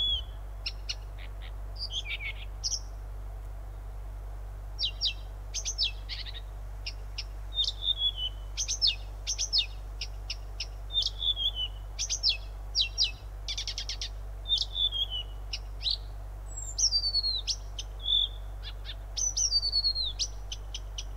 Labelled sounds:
Blyth's Reed Warbler (Acrocephalus dumetorum)